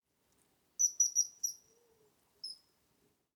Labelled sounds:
Common Kingfisher (Alcedo atthis)
- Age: adult
- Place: Arrondissement de Confolens (near Pressignac), Charente, Nouvelle-Aquitaine, France
- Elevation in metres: 220
- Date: 2021-08-30 07:00